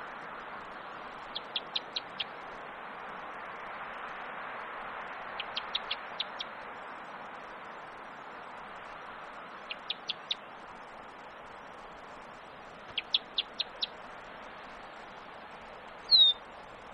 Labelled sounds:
Hermit Thrush (Catharus guttatus)
- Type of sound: call